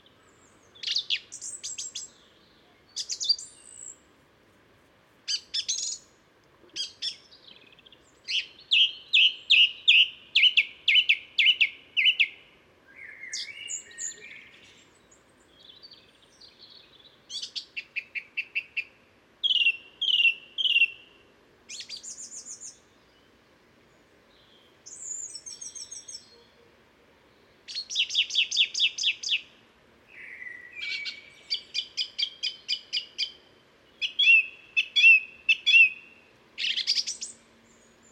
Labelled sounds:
Song Thrush (Turdus philomelos)
- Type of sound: song
- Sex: male
- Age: adult
- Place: Arrondissement d’Ath (near Bernissart), Hainaut, Région Wallonne, Belgium
- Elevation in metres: 30
- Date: 2022-06-10 21:00
- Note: A short song in the evening. +6dB, HPF 750HZ -6dB